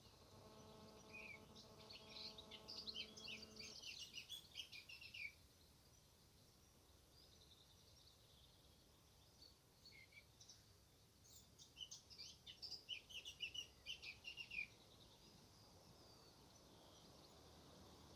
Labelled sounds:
Eurasian Blackcap (Sylvia atricapilla)
- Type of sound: song
- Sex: male
- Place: Hungry Hill, Northrepps, Norfolk, England, United Kingdom
- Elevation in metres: 60
- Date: 2021-06-02 09:00
- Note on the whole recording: An untypical song, maybe a young male?